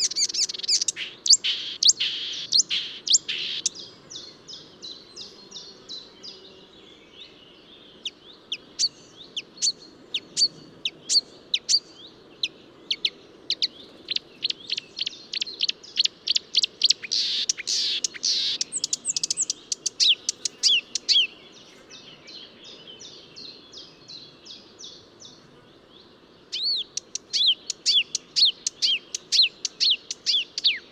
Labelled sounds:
Marsh Warbler (Acrocephalus palustris)
- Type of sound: song